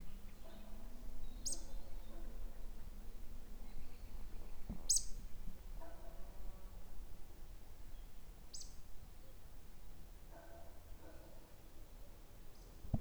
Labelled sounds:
Eurasian Woodcock (Scolopax rusticola)
- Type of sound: song
- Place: Mata do Estado, Portugal
- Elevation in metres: 300
- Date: 2024-01-25 18:51